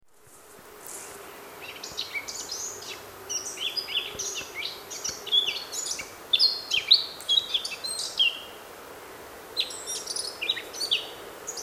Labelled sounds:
Eurasian Blackcap (Sylvia atricapilla)
- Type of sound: song
- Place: Skaryszewski Park, Warsaw, Poland
- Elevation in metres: 100
- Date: 2009-06-28 20:45
- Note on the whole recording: Plastic song of a male, different bird from XC36301 and XC36303